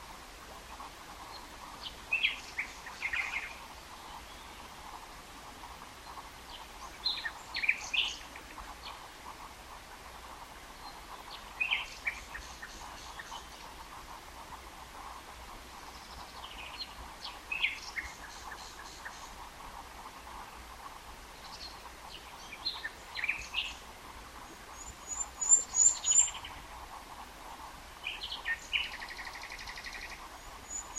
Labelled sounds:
Common Nightingale (Luscinia megarhynchos)
- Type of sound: song